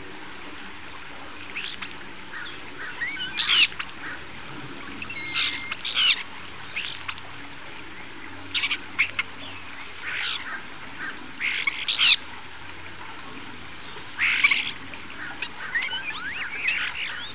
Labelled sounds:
Common Starling (Sturnus vulgaris)